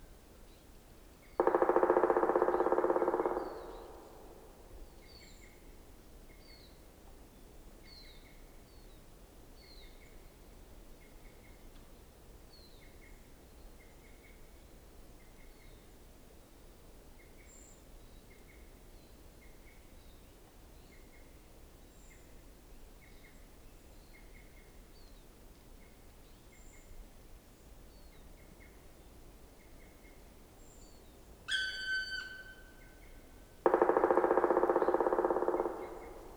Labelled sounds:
Black Woodpecker (Dryocopus martius)